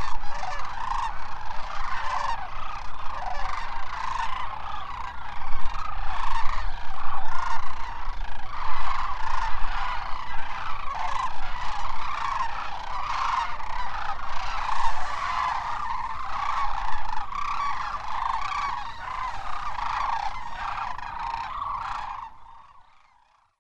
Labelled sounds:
Sandhill Crane (Antigone canadensis)